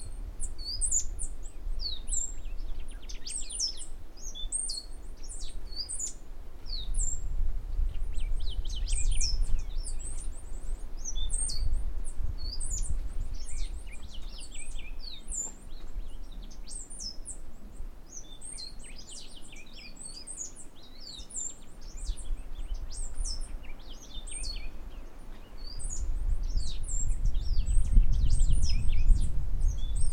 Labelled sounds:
Grey-browed Brushfinch (Arremon assimilis)